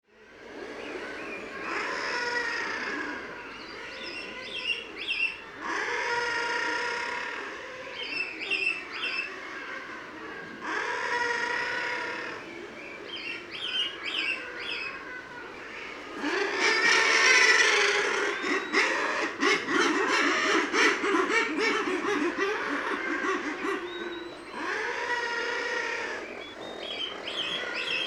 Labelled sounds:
Common Murre (Uria aalge)
- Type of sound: call
- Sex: female, male
- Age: juvenile
- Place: Stora Karlsö, Gotland, Sweden
- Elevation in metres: 30
- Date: 2018-07-05 23:01
- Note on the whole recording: Adult and juvenil bird on breeding clif. Higt pitch call is juvenil